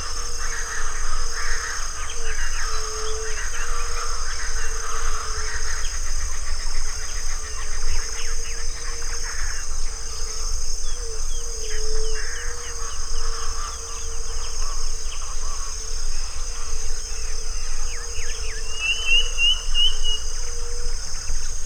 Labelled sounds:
Striped Cuckoo (Tapera naevia)
- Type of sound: song